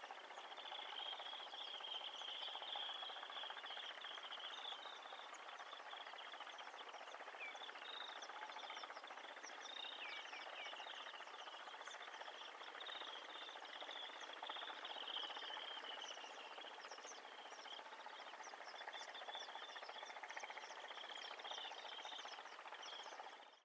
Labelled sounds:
Eastern Yellow Wagtail (Motacilla tschutschensis)
- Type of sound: flight call